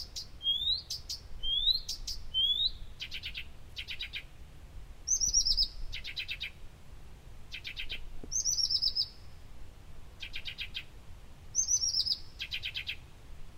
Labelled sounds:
Blyth's Reed Warbler (Acrocephalus dumetorum)
- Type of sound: song